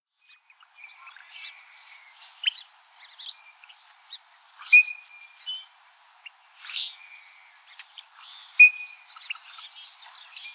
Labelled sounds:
Song Sparrow (Melospiza melodia)
- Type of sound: song
- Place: Oso Flaco Lake, Nipomo, California, United States
- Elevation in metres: 0
- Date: 1998-03-01